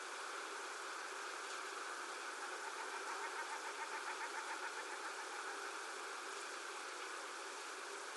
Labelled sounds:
Common Shelduck (Tadorna tadorna)
- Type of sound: nocturnal flight call
- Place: Heilbronn (near Leingarten), Stuttgart, Baden-Württemberg, Germany
- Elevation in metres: 170
- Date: 2022-04-03 22:00
- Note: Maybe Shelduck? Used high pass filter to 500 Hz and increased volume (+12 dB)